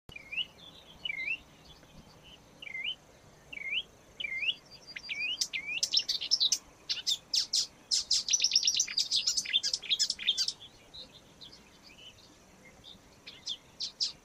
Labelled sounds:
Marsh Warbler (Acrocephalus palustris)
- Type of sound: song
- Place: Oder-Spree (near Storkow (Mark)), Brandenburg, Germany
- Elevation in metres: 40
- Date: 2019-05-20 04:35